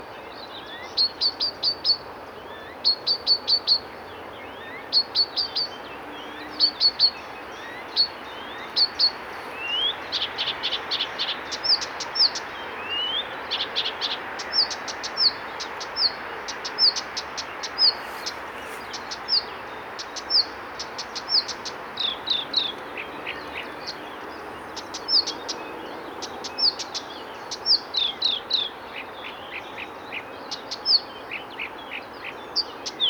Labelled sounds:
Blyth's Reed Warbler (Acrocephalus dumetorum)
- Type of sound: song
- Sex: male
- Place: Winogrady (near Poznań), Poznań, Wielkopolskie, Poland
- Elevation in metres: 60
- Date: 2020-06-25 06:30